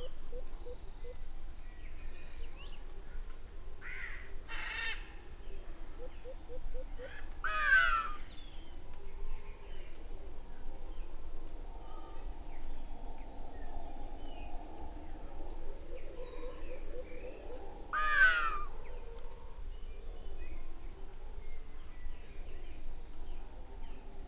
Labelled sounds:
Solitary Cacique (Cacicus solitarius)